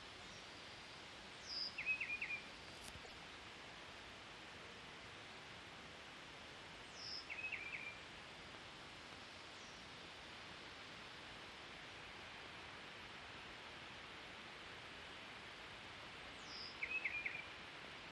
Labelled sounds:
White-breasted Wood Wren (Henicorhina leucosticta)
- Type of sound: song